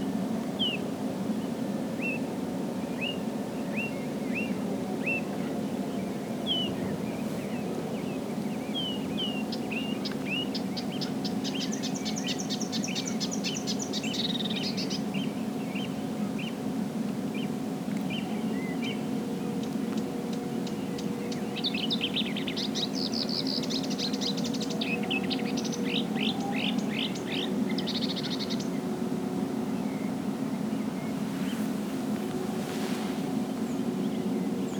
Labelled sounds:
Marsh Warbler (Acrocephalus palustris)
- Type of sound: song